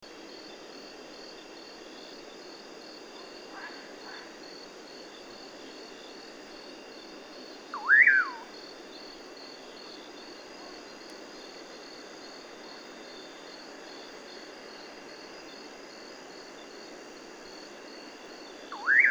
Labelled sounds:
Pauraque (Nyctidromus albicollis)
- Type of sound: call, song
- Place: Barinitas, Bolivar, Barinas, Venezuela
- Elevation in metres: 1400
- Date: 2009-02-18 19:00